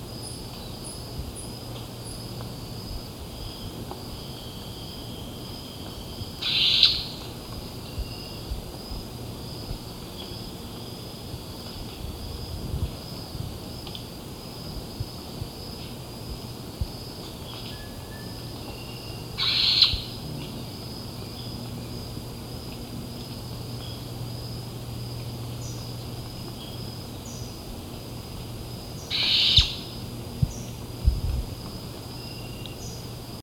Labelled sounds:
Olive-backed Woodcreeper (Xiphorhynchus triangularis)
- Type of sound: alarm call?